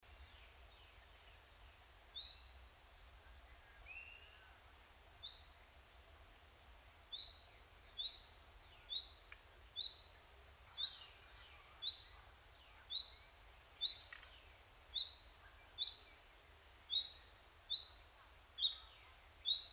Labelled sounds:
Common Nightingale (Luscinia megarhynchos)
- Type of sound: call
- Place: arroyo algarbe, hinojos, huelva, andalucía, Spain
- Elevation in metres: 60
- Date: 2017-09-27
- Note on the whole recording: grabado en un bosquete ornamental, de un pequeño hotel rural hoy desaparecido. Este bosquecillo tiene árboles altos y espeso